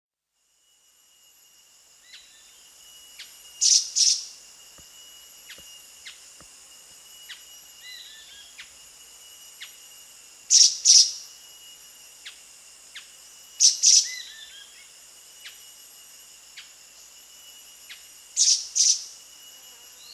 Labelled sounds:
Streaked Bulbul (Ixos malaccensis)
- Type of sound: song
- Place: Danum Valley, Sabah, Borneo, Malaysia
- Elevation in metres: 240